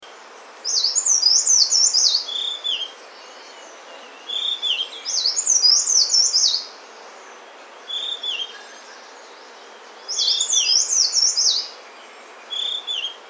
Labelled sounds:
Kloss's Leaf Warbler (Phylloscopus ogilviegranti)
- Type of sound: song
- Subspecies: disturbans
- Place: Laojunshan NP, Yibin, Sichuan, China
- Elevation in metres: 1700
- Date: 2013-05-13 15:30